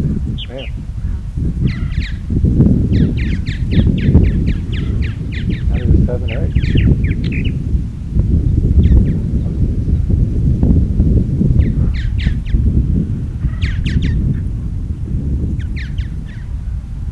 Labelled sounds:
Purple Martin (Progne subis)
- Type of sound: song